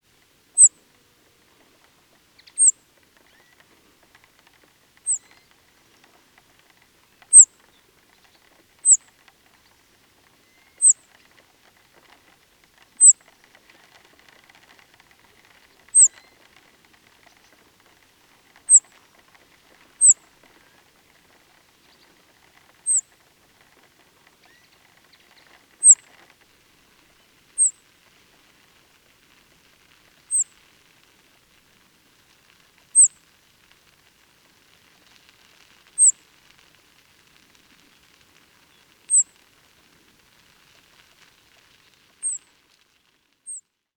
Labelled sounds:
Rock Bunting (Emberiza cia)
- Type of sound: call
- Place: Arribes del Duero, Miranda, Spain
- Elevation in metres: 650
- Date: 2013-03-31 15:34
- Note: Soft rain